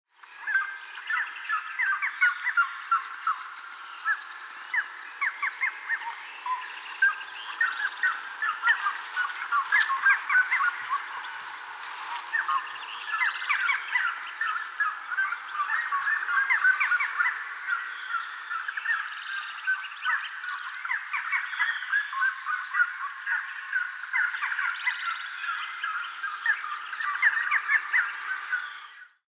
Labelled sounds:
Red-legged Seriema (Cariama cristata)
- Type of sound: song
- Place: Santa Laura pass, Salta, Argentina
- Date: 2013-10-16 06:00